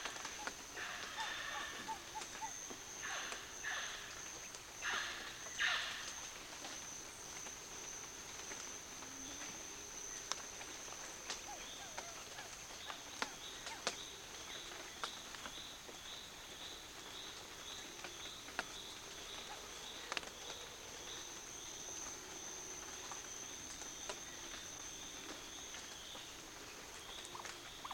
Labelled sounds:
Salvin's Curassow (Mitu salvini)
- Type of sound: call